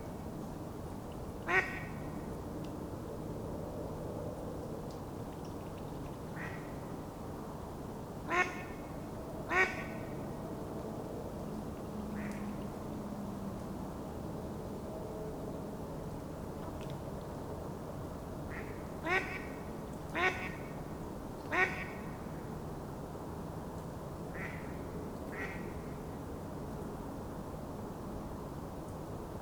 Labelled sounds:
Mallard (Anas platyrhynchos)
- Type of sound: call